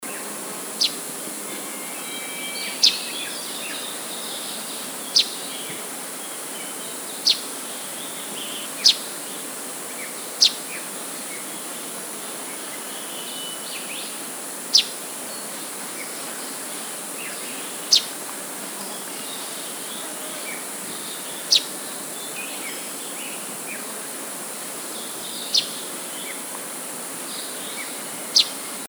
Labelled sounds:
Russet Sparrow (Passer cinnamomeus)
- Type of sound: call
- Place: near Dongzhai Nature Reserve, Henan Province, China
- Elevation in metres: 120
- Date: 2014-06-17 09:17